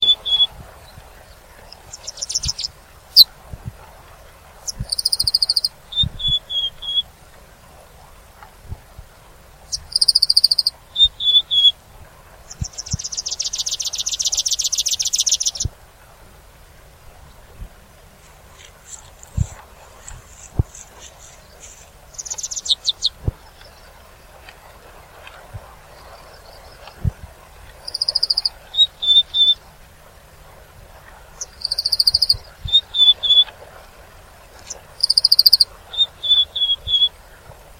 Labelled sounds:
Long-tailed Widowbird (Euplectes progne)
- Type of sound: call, song
- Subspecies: progne
- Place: East Rand (near Nigel), East Rand, Gauteng, South Africa
- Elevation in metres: 1600
- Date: 2014-11-15 11:15
- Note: Calling/singing from a perch